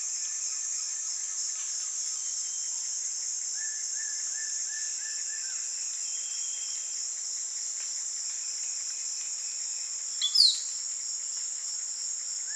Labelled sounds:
Striolated Manakin (Machaeropterus striolatus)
- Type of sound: song